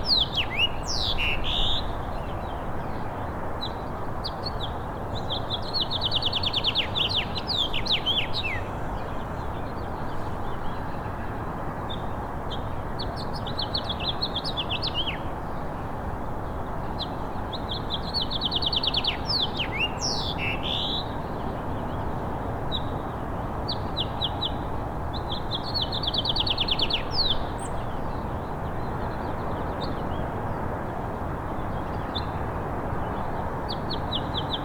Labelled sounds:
House Finch (Haemorhous mexicanus)
- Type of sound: song